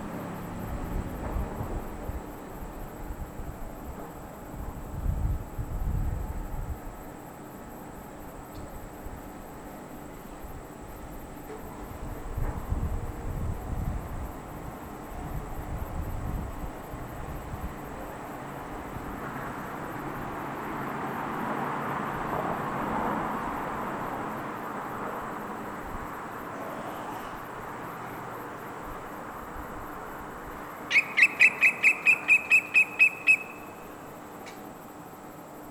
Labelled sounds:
Asian Koel (Eudynamys scolopaceus)
- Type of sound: flight call